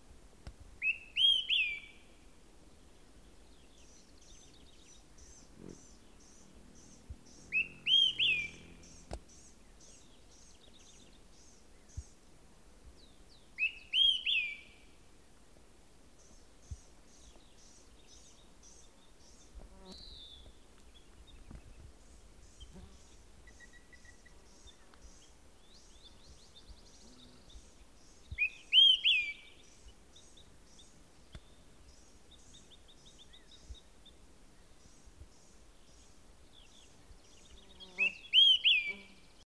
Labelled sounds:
Olive-sided Flycatcher (Contopus cooperi)
- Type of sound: song